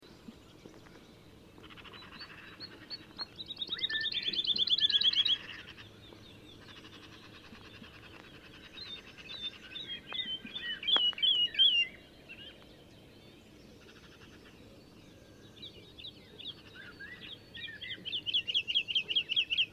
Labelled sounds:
Woodlark (Lullula arborea)
- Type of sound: song
- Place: Évosges, Ain, Auvergne-Rhône-Alpes, France
- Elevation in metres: 900
- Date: 2019-04-18 08:30